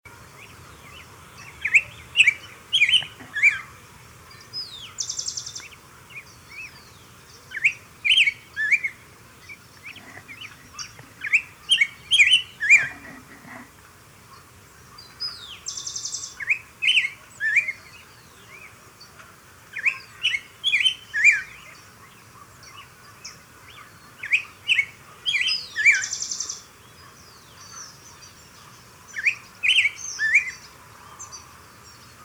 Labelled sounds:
Golden Grosbeak (Pheucticus chrysogaster)
- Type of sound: song
- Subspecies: chrysogaster
- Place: Pichincha: La Buena Esperanza, Tumbaco, Ecuador
- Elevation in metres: 2300
- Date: 1993-01-25